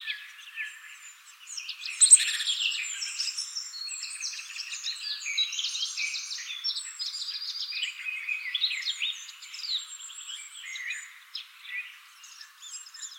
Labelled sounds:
Great Tit (Parus major)
- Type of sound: call
- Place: Siebentischwald, Augsburg, Bavarian Swabia, Bavaria, Germany
- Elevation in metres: 500
- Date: 2014-06-02 09:00
- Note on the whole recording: - juvenile-call --- In open-mixed forest -- sound was trapped